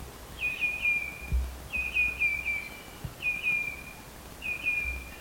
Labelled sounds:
Common Greenshank (Tringa nebularia)
- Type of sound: call
- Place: Carignano, Città Metropolitana di Torino, Piemonte, Italy
- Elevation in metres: 240
- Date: 2020-03-04 10:30